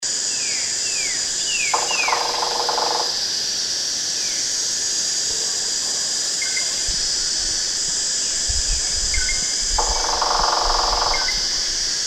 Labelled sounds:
Pale-headed Woodpecker (Gecinulus grantia)
- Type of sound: drumming
- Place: Dong Nai, Tân Phú, Đồng Nai, Vietnam
- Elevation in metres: 120
- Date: 2018-03-24 09:30
- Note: In dense, tall bamboo along road north of Park HQ